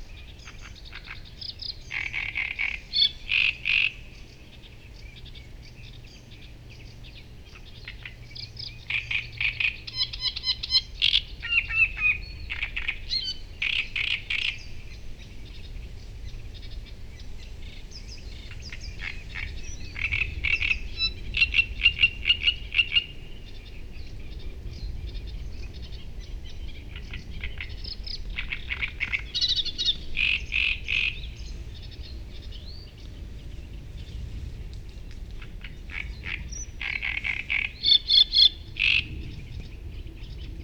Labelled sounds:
Great Reed Warbler (Acrocephalus arundinaceus)
- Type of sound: song